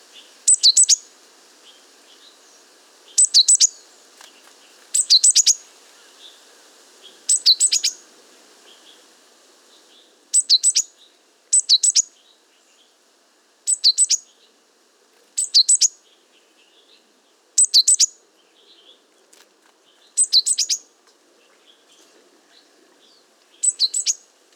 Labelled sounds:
Japanese Tit (Parus minor)
- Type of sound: call
- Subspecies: commixtus
- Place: Mai Po Nature Reserve, Hong Kong, China
- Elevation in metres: 5
- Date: 2020-01-24 11:30
- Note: Wetland reserve with trees and bushes. 12dB HP 700Hz